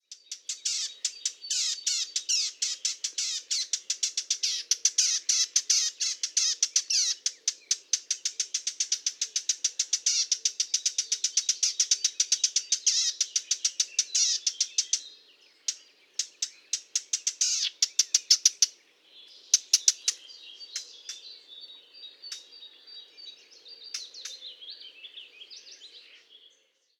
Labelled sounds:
Eurasian Blackcap (Sylvia atricapilla)
- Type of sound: alarm call
- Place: Barchem, Lochem, Gelderland, Netherlands
- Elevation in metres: 20
- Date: 2011-05-21 07:15